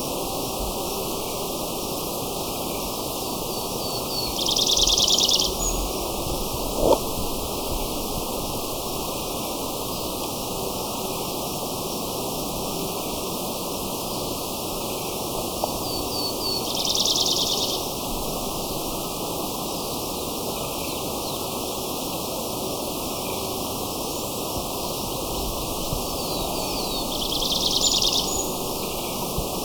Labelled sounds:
Cinnamon Bracken Warbler (Bradypterus cinnamomeus)
- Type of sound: song